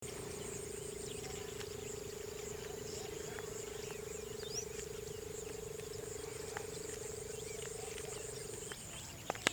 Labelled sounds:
Barred Buttonquail (Turnix suscitator)
- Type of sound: song
- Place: saldi pond, India
- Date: 2011-10-11